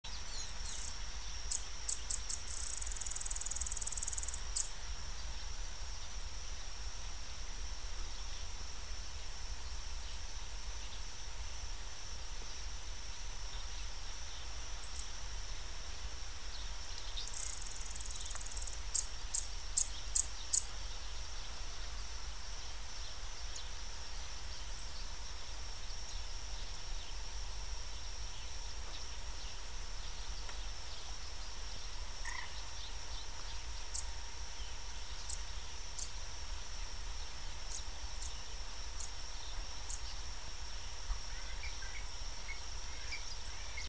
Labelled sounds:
Yellow-crowned Bishop (Euplectes afer)
- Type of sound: call, song
- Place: brazo del este, sevilla, andalucía, Spain
- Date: 2016-09-25